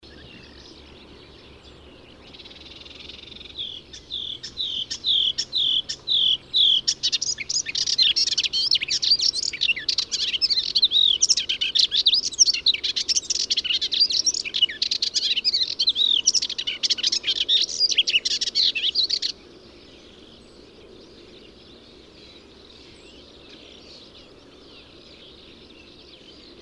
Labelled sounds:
Melodious Warbler (Hippolais polyglotta)
- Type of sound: song
- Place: Timoneda d'Alfés, Lleida, Catalonia, Spain
- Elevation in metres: 190
- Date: 2017-06-04 07:00